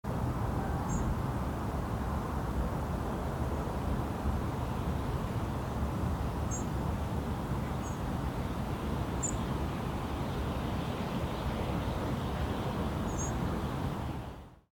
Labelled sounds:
European Robin (Erithacus rubecula)
- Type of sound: nocturnal flight call
- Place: Pihlajamäki, Helsinki, Uusimaa, Finland
- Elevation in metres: 40
- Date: 2020-09-26 02:04